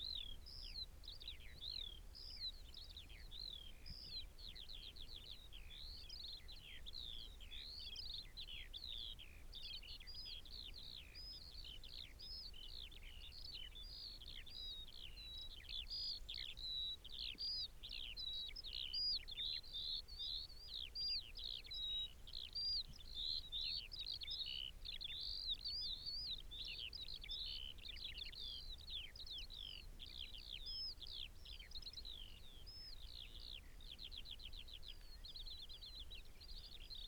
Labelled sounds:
Eurasian Skylark (Alauda arvensis)
- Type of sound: song